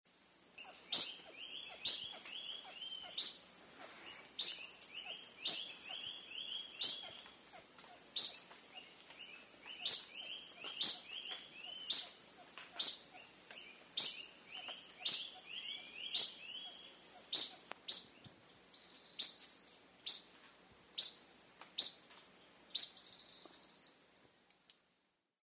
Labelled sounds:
Acadian Flycatcher (Empidonax virescens)
- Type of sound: call
- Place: La Flor, Nicaragua
- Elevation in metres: 0